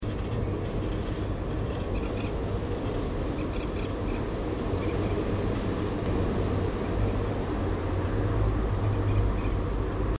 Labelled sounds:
Common Moorhen (Gallinula chloropus)
- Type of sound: call, flight call, nocturnal flight call
- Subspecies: chloropus
- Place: Premià de Mar, Spain
- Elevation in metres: 0
- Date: 2020-03-23 02:00